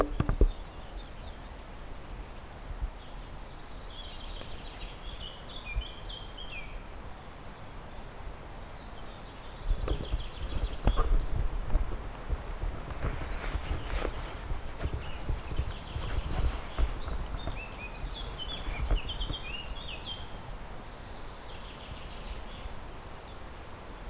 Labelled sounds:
River Warbler (Locustella fluviatilis)
- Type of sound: song
- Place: Enköping Municipality, Uppsala County, Sweden
- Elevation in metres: 0
- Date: 2022-06-12 09:30
- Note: Reeds near a small river. Windy. During the past 24 hours, a river warbler was heard singing in this place. I am not convinced that the bird on the recording is a river warbler. It is heard at 0:00 and 0:20. Would appreciate any comments